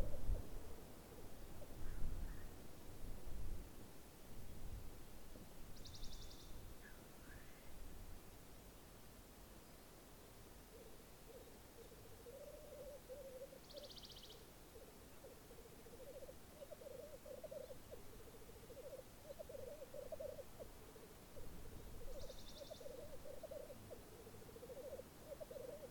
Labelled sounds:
Black Grouse (Lyrurus tetrix)
- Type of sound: song